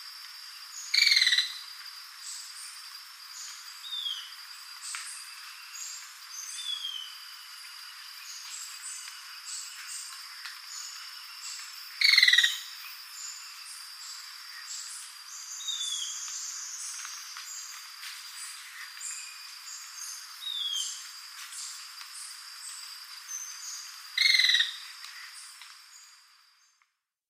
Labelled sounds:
Eye-ringed Tody-Tyrant (Hemitriccus orbitatus)
- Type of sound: song
- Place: Reserva Ecológica de Guapi Açu (REGUA), RJ, Brazil
- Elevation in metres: 30
- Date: 2015-11-22 10:30